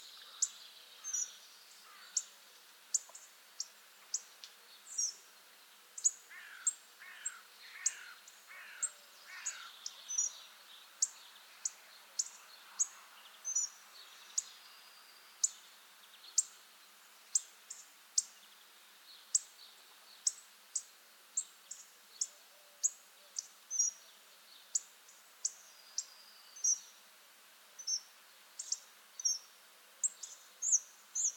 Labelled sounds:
Hawfinch (Coccothraustes coccothraustes)
- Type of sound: call
- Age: adult
- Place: Kudowa-Zdrój, Powiat kłodzki, Województwo dolnośląskie, Poland
- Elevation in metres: 380
- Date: 2021-03-05 05:40
- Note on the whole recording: park, on the top of the tree